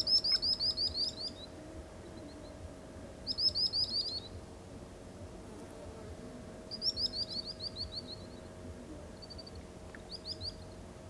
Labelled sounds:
Common Sandpiper (Actitis hypoleucos)
- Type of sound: call